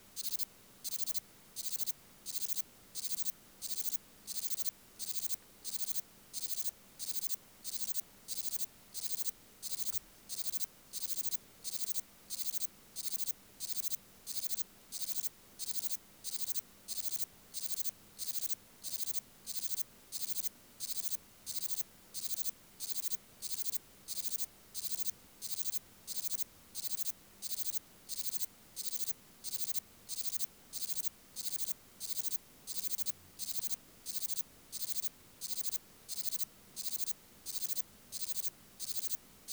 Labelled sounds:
Grey Bush-Cricket (Platycleis albopunctata)
- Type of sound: calling song
- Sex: male
- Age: adult
- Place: Duin en Kruidberg, Netherlands
- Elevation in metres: 10
- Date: 1993-09-02
- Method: studio recording
- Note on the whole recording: 1m, roep, in kooitje z.lamp, 20,5°C, setting:10